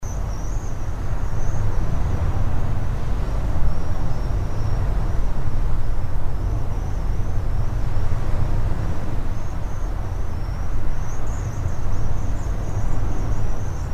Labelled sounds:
White-rumped Swift (Apus caffer)
- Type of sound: begging call, call
- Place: zona de playa, algeciras, cádiz, andalucía, Spain
- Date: 2016-07-24